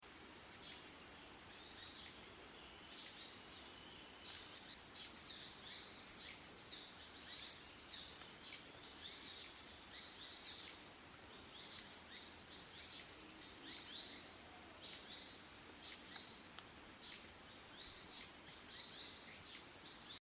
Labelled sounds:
Lesser Violetear (Colibri cyanotus)
- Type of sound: song
- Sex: male
- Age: adult
- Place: Mindo, Pichincha, Ecuador
- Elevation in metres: 2050
- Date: 2020-03-27 07:00